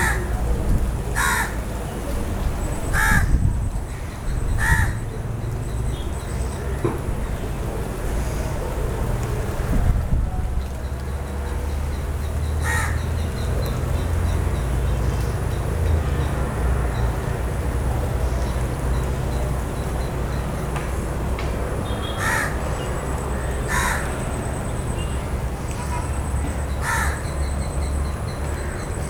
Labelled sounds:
House Crow (Corvus splendens)
- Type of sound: call